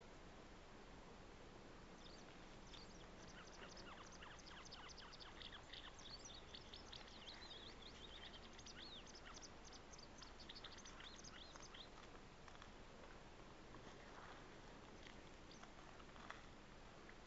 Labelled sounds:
White Wagtail (Motacilla alba)
- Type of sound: song
- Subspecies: alba
- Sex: male
- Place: Cheboksary, gorod Cheboksary, Chuvashia, Russian Federation
- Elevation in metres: 80
- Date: 2013-05-07 16:30